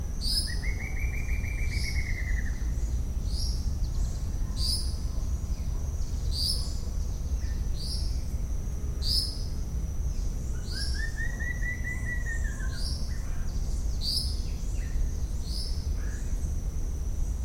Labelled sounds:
Spot-breasted Antvireo (Dysithamnus stictothorax)
- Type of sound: song
- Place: Parque Nacional da Tijuca, Rio de Janeiro, Rio de Janeiro, Brazil
- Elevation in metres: 140
- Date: 2014-04-01 07:30
- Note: old secondary forest